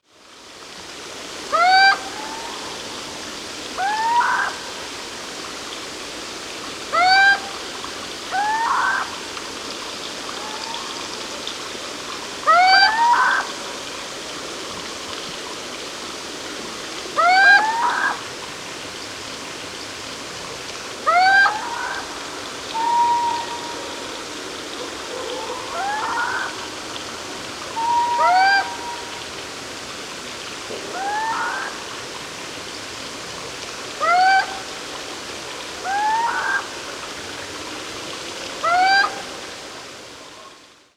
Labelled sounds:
Little Owl (Athene noctua)
- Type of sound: song
- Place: Avesa, Verona, Veneto, Italy
- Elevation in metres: 100
- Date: 2013-04-12 20:30
- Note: 2-3 different birds